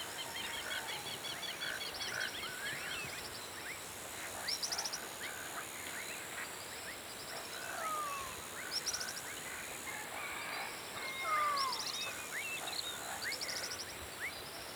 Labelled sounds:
Collared Forest Falcon (Micrastur semitorquatus)
- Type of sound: song